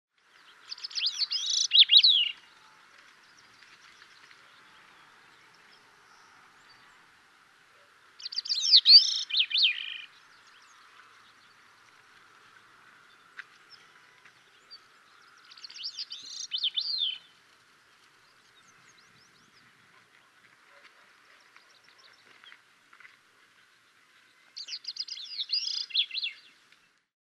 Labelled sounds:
Grey-cheeked Thrush (Catharus minimus)
- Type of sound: song
- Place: Nome, Nome, Alaska, United States
- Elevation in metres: 10
- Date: 2016-05-30 14:00